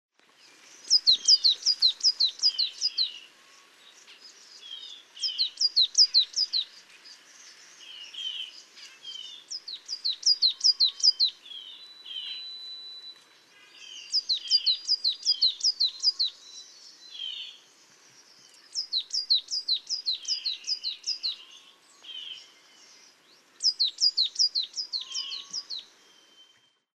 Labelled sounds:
Coal Tit (Periparus ater)
- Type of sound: song
- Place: Upper Mandala road, Arrunachal Pradesh, India
- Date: 2018-04-05 13:00